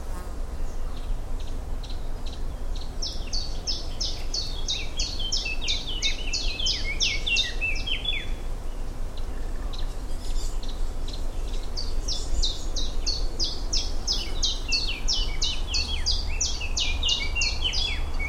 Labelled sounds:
Common Chiffchaff (Phylloscopus collybita)